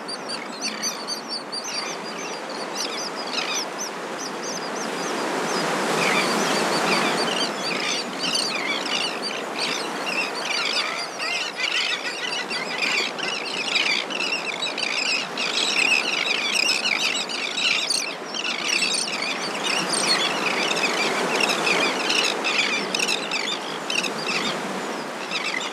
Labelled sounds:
Elegant Tern (Thalasseus elegans)
- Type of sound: call